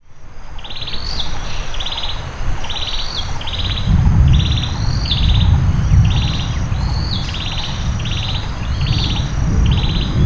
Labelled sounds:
Dark-necked Tailorbird (Orthotomus atrogularis)
- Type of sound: song
- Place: Ban Krang, Kaengkrachan NP, Thailand
- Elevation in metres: 320
- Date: 2014-04-04 17:30
- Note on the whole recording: Vocalisations follow in the wake of a late-afternoon thunderstorm